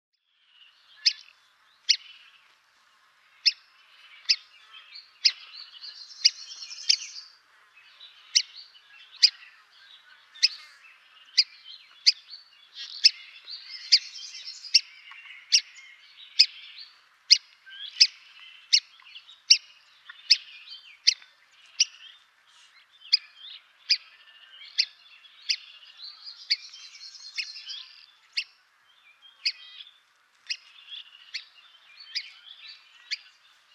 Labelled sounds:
Long-billed Pipit (Anthus similis)
- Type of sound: call
- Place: Oldonyosambu, Arusha, Tanzania
- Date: 2019-10-30 15:00